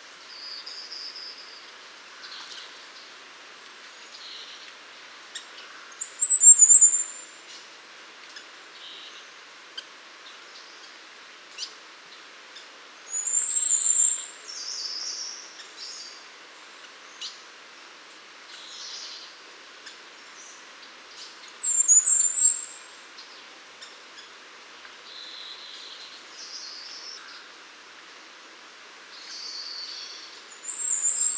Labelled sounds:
Yellow-breasted Warbler (Phylloscopus montis)
- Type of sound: song